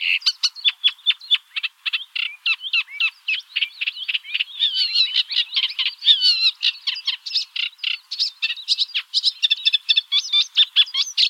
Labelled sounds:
Eurasian Reed Warbler (Acrocephalus scirpaceus)
- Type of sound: song